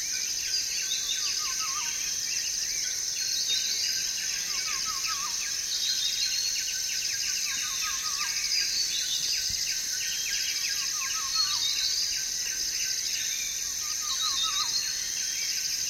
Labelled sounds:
Dark-throated Oriole (Oriolus xanthonotus)
- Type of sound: song